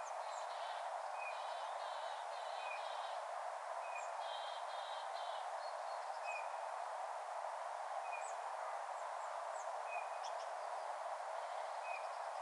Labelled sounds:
Eurasian Bullfinch (Pyrrhula pyrrhula)